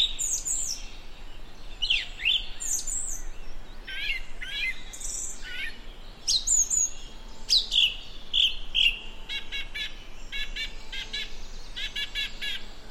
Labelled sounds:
Song Thrush (Turdus philomelos)
- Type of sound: song